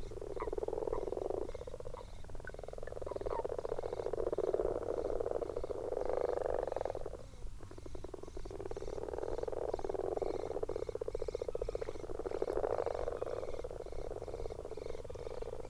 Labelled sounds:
Common Frog (Rana temporaria)
- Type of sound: advertisement call